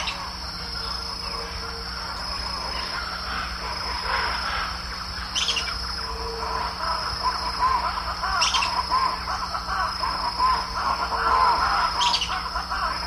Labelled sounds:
Chaco Chachalaca (Ortalis canicollis)
- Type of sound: song